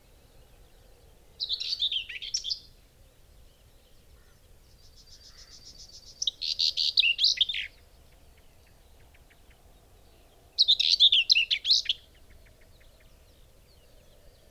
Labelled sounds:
Common Whitethroat (Curruca communis)